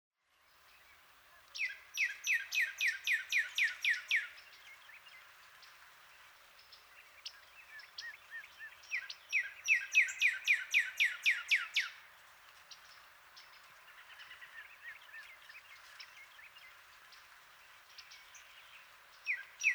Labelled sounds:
Northern Cardinal (Cardinalis cardinalis)
- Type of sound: song
- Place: Pine Island Conservation Area, Merritt Island, Florida, United States
- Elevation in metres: 0
- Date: 2014-01-17 08:41
- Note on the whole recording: near a canal, singing from around junipers, Sabal Palms and Brazilian Pepper Trees